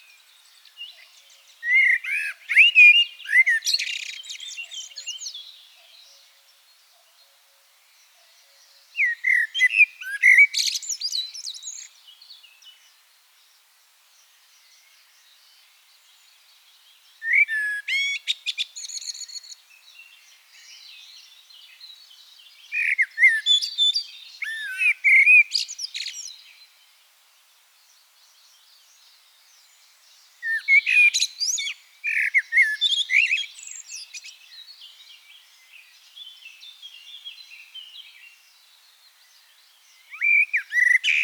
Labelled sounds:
Common Blackbird (Turdus merula)
- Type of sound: song
- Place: Landkreis Vorpommern-Greifswald (near Mesekenhagen), Mecklenburg-Vorpommern, Germany
- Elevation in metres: 10
- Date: 2021-05-16 11:30
- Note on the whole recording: Bird sat in an ash tree, about 12m over ground; Tascam DR-100 MKiii + 40cm parabola; wav: 48kHz, 24bit; 2m09s; mp3: 320kbps, HP 1000Hz 24dB; 2m09s